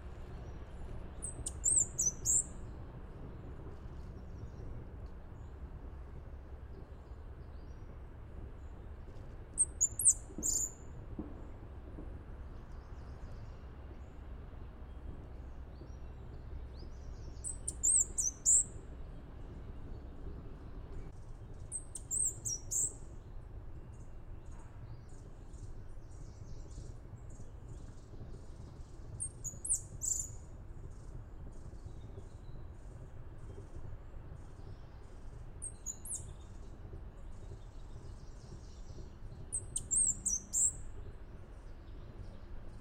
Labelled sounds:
Green-striped Brushfinch (Arremon virenticeps)
- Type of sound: song